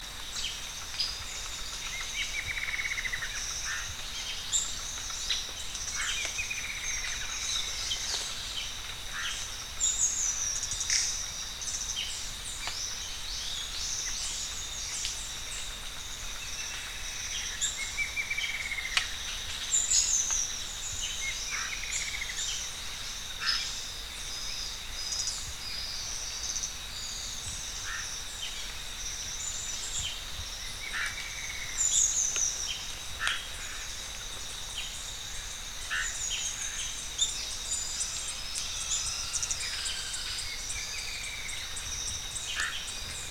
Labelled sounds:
Rufous-margined Antwren (Herpsilochmus rufimarginatus)
- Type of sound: song
- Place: Boa Nova humid area, Bahia, Brazil
- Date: 2004-02-06 08:00
- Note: ID certainty 100%. (Archiv. tape 309 side A track 1 seq. A)